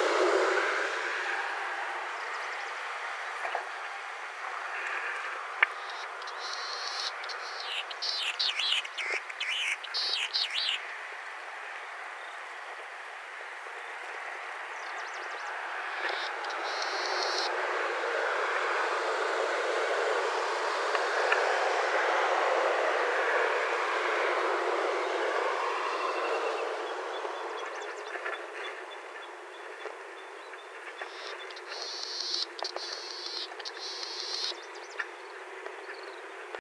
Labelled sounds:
Latham's Snipe (Gallinago hardwickii)